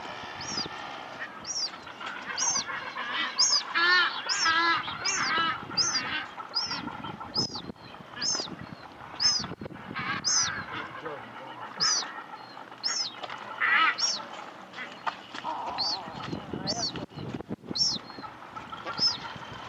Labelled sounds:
Swallow-tailed Gull (Creagrus furcatus)
- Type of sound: call
- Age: juvenile
- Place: Isla Genovesa, Galapagos, Ecuador
- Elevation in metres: 5
- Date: 2012-11-12 15:00
- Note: Call from a juvenile